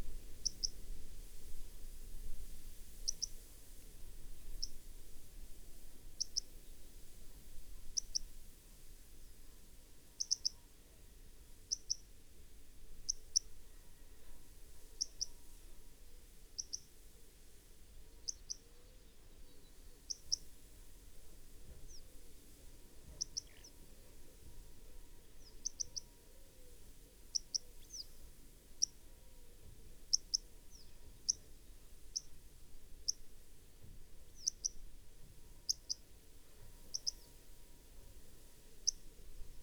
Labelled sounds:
Corn Bunting (Emberiza calandra)
- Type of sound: call